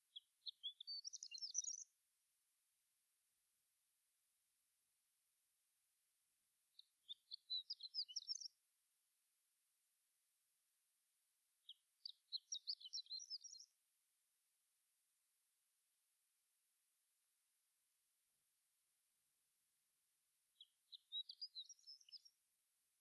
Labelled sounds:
Horned Lark (Eremophila alpestris)
- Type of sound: song